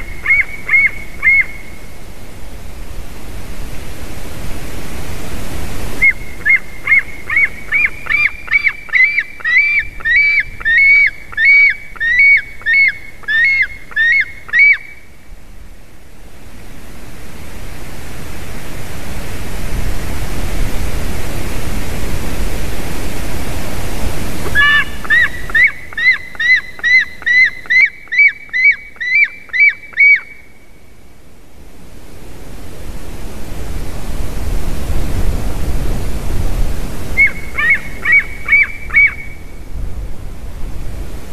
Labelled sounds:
White-tailed Eagle (Haliaeetus albicilla)